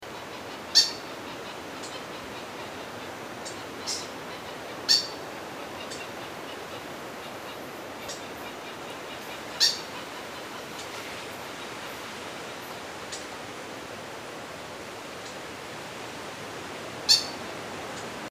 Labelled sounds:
Little Cuckoo (Coccycua minuta)
- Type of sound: call
- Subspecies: minuta
- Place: Sinnamary, Malmanoury river, French Guiana
- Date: 2010-02-04 15:00